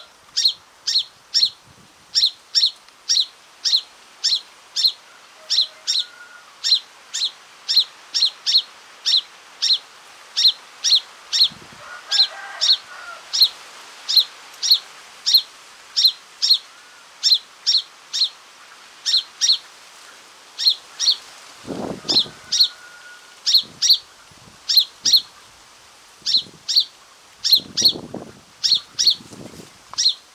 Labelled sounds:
Brown-throated Sunbird (Anthreptes malacensis)
- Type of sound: song